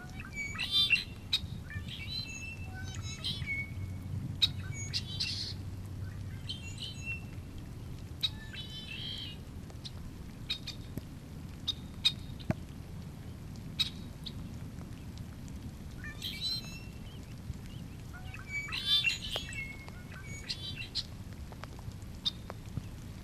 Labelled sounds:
Red-winged Blackbird (Agelaius phoeniceus)
- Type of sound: song